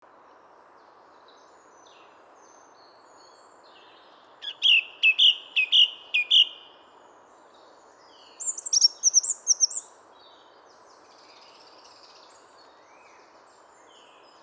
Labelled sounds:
Song Thrush (Turdus philomelos)
- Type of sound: song
- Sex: male
- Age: adult
- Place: Bois de Vincennes, Paris, Île-de-France, France
- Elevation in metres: 60
- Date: 2020-03-08 08:30
- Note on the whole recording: distant 20 meters